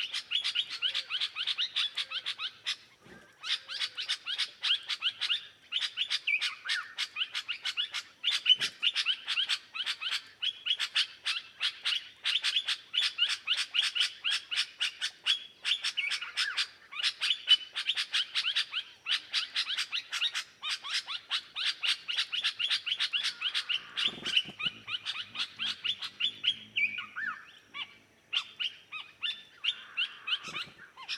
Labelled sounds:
Dark-capped Bulbul (Pycnonotus tricolor)
- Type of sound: call